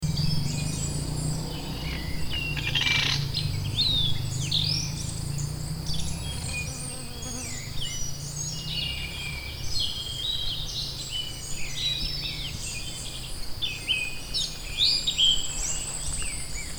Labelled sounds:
Slaty Elaenia (Elaenia strepera)
- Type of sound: song
- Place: Alto del Monolito, PN Calilegua, Jujuy, Argentina
- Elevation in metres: 1900
- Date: 2013-01-25 11:00